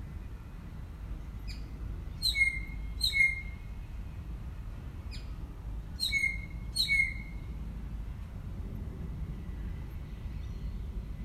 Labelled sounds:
Australasian Figbird (Sphecotheres vieilloti)
- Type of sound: call